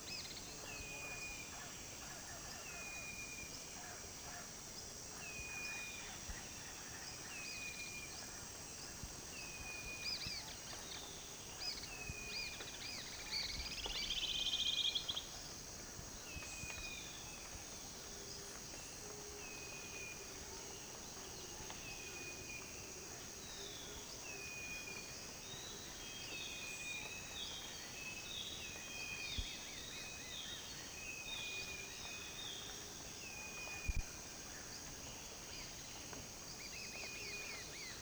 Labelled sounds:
White-ringed Flycatcher (Conopias albovittatus)